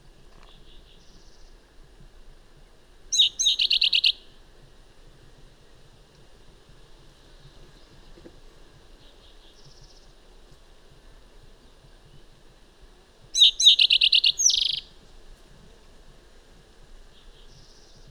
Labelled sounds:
Spotted Towhee (Pipilo maculatus)
- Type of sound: song